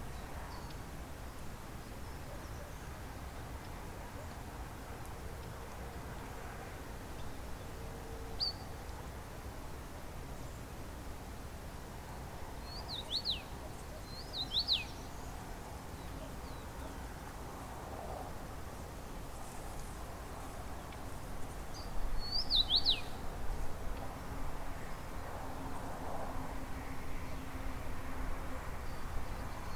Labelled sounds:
Common Rosefinch (Carpodacus erythrinus)